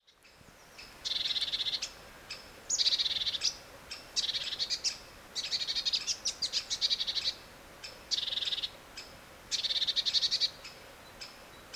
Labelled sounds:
Eurasian Blue Tit (Cyanistes caeruleus)
- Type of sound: alarm call, song
- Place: Naturpark Stromberg-Heuchelberg, Baden-Württemberg, Germany
- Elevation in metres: 280
- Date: 2017-02-18 14:55
- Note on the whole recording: Perched on a fruit tree, the Blue Tit is very excited; reason unknown. Field copse